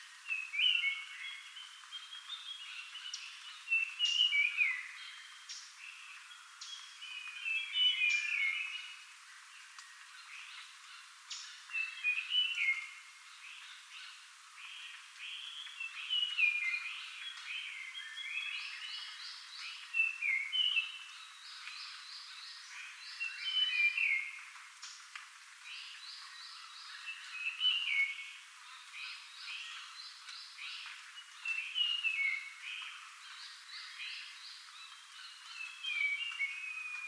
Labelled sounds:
Olive-flanked Ground Robin (Cossypha anomala)
- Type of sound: song
- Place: Dibililo camp, Mafwemiro forest, Mpwapwa, Dodoma Region, Tanzania
- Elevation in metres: 1972
- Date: 2019-06-24 06:53